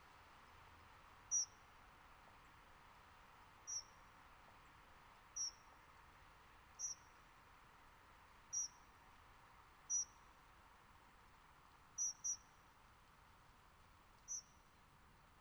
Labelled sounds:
Dunnock (Prunella modularis)
- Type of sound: call
- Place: IJsselstein, IJsselstein, Utrecht, Netherlands
- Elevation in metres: 0
- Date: 2019-10-12 08:45